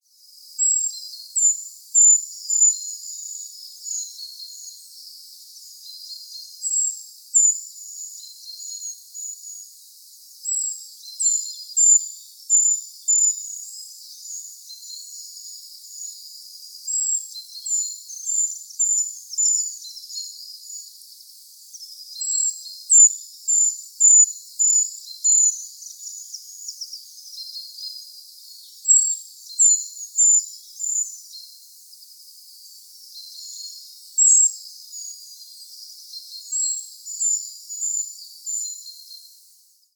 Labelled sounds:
Eurasian Treecreeper (Certhia familiaris)
- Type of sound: call
- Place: Riesewohld, Dithmarschen, Schleswig-Holstein, Germany
- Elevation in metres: 35
- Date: 2011-04-07
- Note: in mixed dedicuous forest; one spec. calling, one (faint to hear) calling and singing